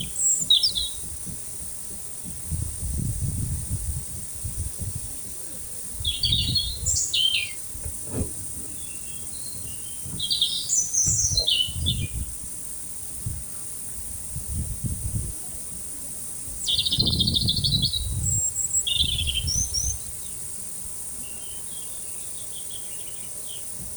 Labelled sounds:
European Robin (Erithacus rubecula)
- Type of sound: call